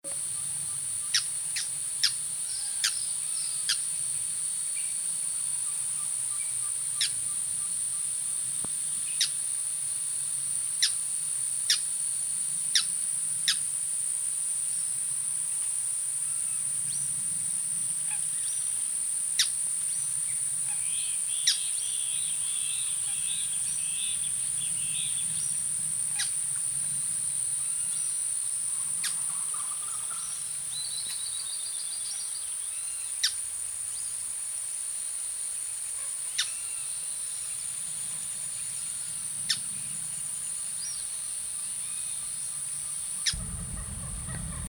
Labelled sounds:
Yellow-chinned Spinetail (Certhiaxis cinnamomeus)
- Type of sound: call
- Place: Reserva Ecológica de Guapi Açu (REGUA), RJ, Brazil
- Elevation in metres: 30
- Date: 2017-10-08 09:00
- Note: Three individuals foraging along the edge of a wetland about 20ft away, apparently contact calls